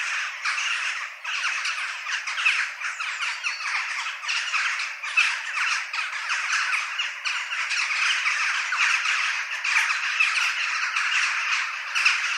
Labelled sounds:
Western Jackdaw (Coloeus monedula)
- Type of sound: call